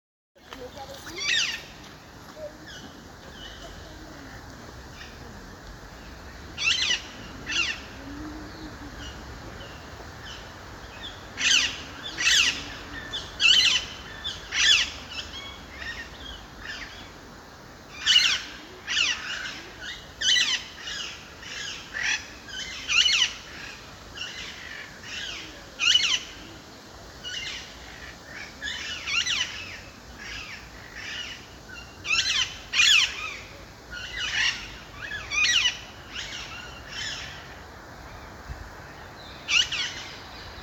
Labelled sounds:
Alexandrine Parakeet (Psittacula eupatria)
- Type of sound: call
- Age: adult
- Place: Arrondissement Brussel-Hoofdstad (near Vorst), Flemish Brabant, Brussel, Belgium
- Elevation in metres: 80
- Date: 2019-10-30